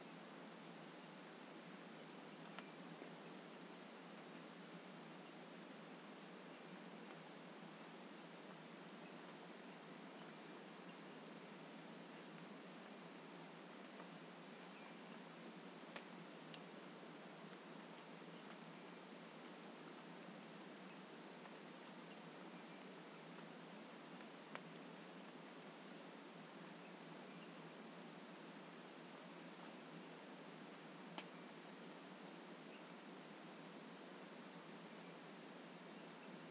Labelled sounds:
White-browed Spinetail (Hellmayrea gularis)
- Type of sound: song